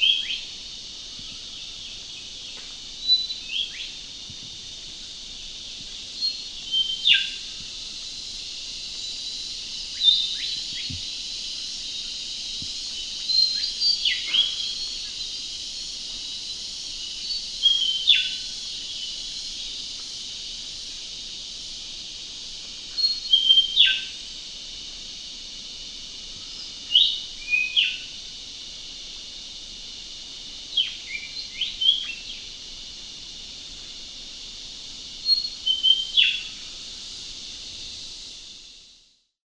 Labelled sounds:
Yellow-throated Leafbird (Chloropsis palawanensis)
- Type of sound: song